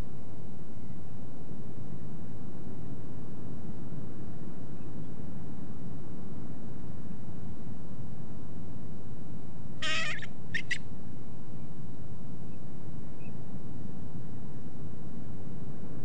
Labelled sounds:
Eurasian Teal (Anas crecca)
- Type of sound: call